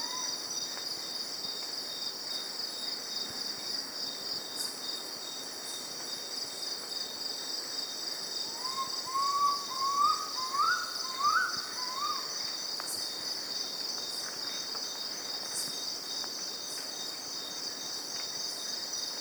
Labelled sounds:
Oriental Bay Owl (Phodilus badius)
- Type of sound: song